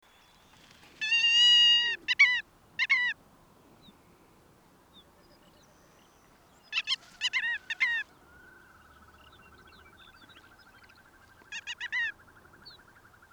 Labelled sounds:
Bar-tailed Godwit (Limosa lapponica)
- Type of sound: call
- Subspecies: baueri
- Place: Derby Creek, Council Road, Nome Census Area, Alaska, United States
- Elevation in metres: 10
- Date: 2013-05-25 09:45
- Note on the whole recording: natural vocalization; calls from a male bird that got flushed by a nearby Whimbrel, then calls from two female birds that flew in to follow the male. One female bird then flew away, and the other female, and the female, flew further while calling. The Whimbrel then came and flushed the pair again, and they gave the calls at the end of the cut